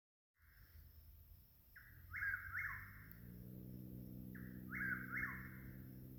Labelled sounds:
Chuck-will's-widow (Antrostomus carolinensis)
- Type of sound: song
- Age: adult
- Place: Sharonville State Game Area, Norvell Township, Jackson, Michigan, United States
- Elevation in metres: 300
- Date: 2020-07-11 22:00
- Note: Calling started at 9:38pm. Moved locations several times and flew over parking area for great looks twice